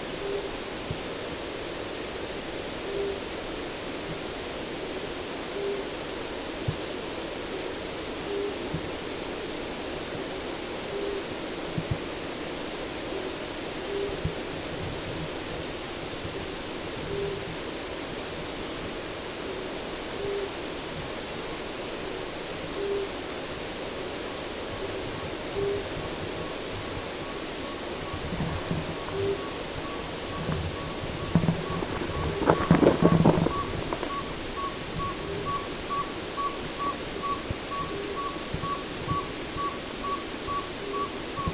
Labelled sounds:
Northern Saw-whet Owl (Aegolius acadicus)